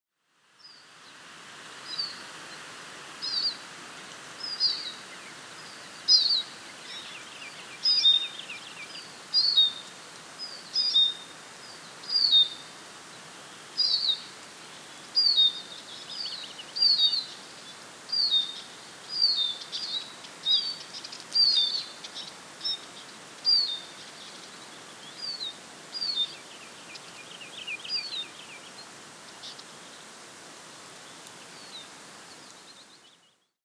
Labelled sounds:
Eurasian Siskin (Spinus spinus)
- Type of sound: call
- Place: Storsjödeltat, Ljungdalen Jämtland, Sweden
- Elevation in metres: 550
- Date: 2022-06-02 09:00